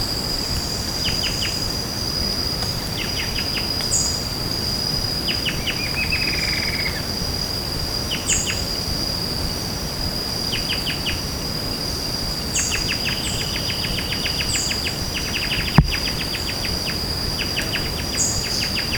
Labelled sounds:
Rufous-margined Antwren (Herpsilochmus rufimarginatus)
- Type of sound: call, song
- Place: PP Urugua-i, Misiones, Argentina
- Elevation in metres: 320
- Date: 2019-04-02 09:30